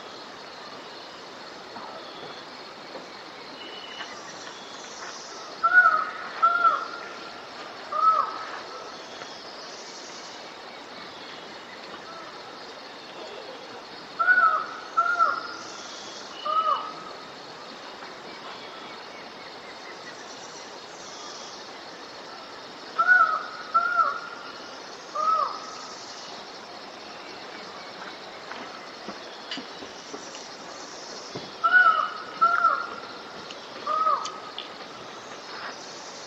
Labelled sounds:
Buckley's Forest Falcon (Micrastur buckleyi)
- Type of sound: song